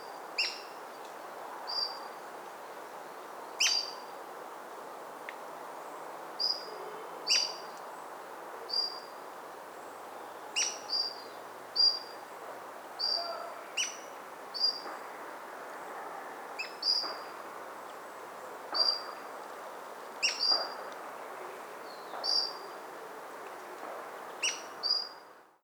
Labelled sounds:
Great Spotted Woodpecker (Dendrocopos major)
- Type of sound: call